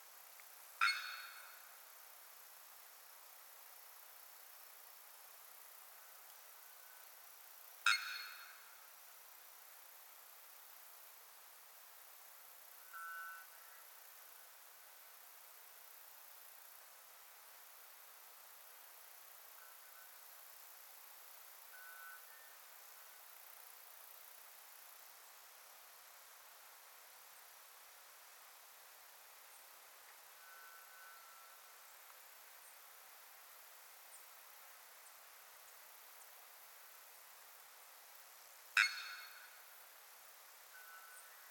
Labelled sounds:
Bearded Bellbird (Procnias averano)
- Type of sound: song